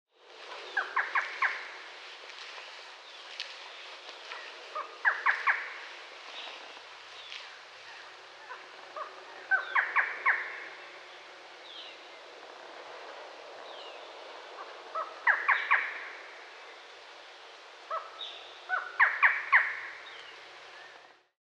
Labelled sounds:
Barred Forest Falcon (Micrastur ruficollis)
- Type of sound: song
- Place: Santa Laura pass, Salta, Argentina
- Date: 2013-10-16 06:00